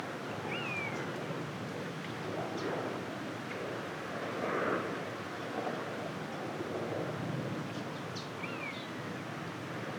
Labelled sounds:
Common Buzzard (Buteo buteo)
- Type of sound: call, flight call
- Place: Santiago (near Tavira), Tavira, Faro, Portugal
- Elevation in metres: 10
- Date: 2019-09-19 11:27